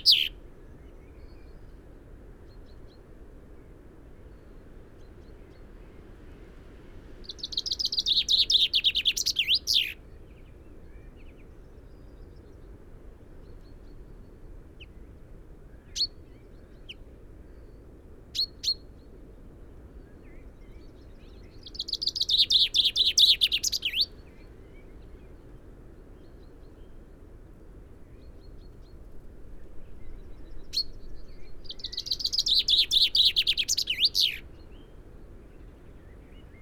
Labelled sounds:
Common Chaffinch (Fringilla coelebs)
- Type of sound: song